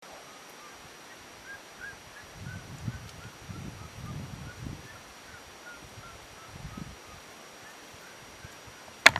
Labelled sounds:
Red-legged Seriema (Cariama cristata)
- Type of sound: song
- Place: Porto Estrela, Mato Grosso, Brazil
- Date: 2017-06-20 15:00